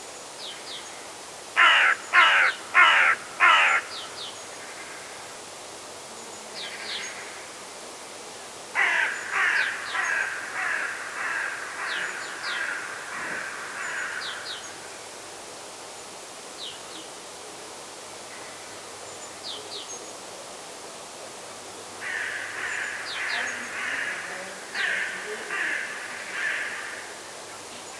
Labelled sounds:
Carrion Crow (Corvus corone)
- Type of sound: call
- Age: adult
- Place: Straumsbukta SNI, Norway
- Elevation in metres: 10
- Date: 2021-04-25 06:00